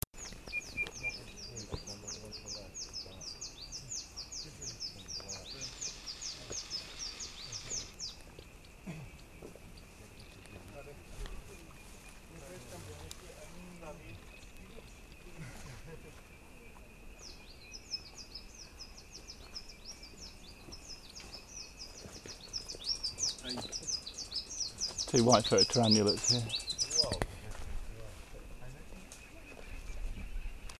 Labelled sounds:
Yellow-crowned Whitestart (Myioborus flavivertex)
- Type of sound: song
- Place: RNA El Dorado, Sierra de Santa Marta, Magdalena, Colombia
- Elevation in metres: 2200